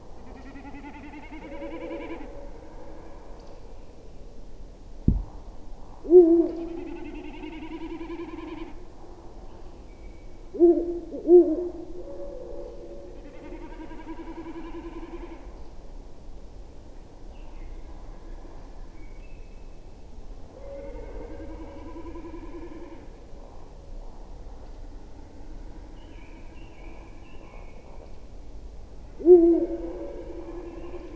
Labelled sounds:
Ural Owl (Strix uralensis)
- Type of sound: song